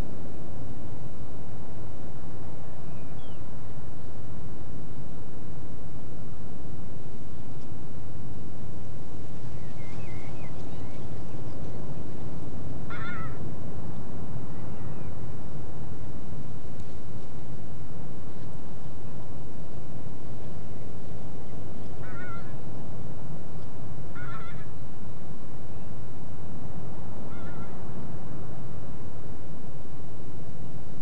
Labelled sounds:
Greylag Goose (Anser anser)
- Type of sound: call